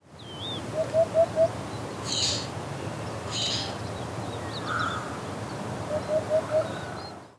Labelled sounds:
Eurasian Hoopoe (Upupa epops)
- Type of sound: song
- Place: Salinas da Ribeira do Almargem, Tavira, Faro, Portugal
- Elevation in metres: 0
- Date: 2021-10-20 09:30